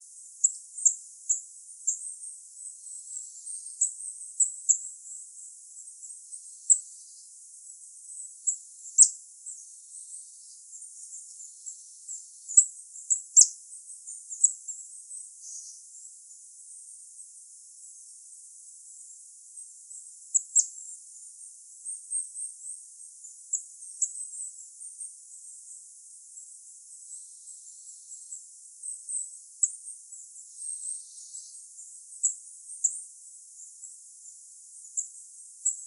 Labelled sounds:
Marsh Tit (Poecile palustris)
- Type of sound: call
- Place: Augsburg, Siebentischwald, east of past Behringer Hof, Germany
- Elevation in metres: 500
- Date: 2013-11-16 08:30
- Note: in mixed forest - soft calls of two birds together (probably pair) during feeding -- contact call(?) - it is same pair as XC154534 and probably same birds as XC140276 (in summertime)